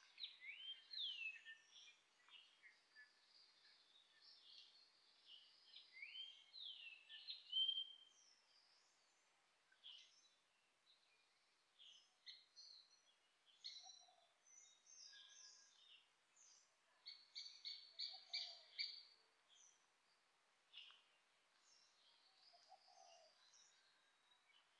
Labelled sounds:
Grey-capped Pygmy Woodpecker (Yungipicus canicapillus)
- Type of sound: song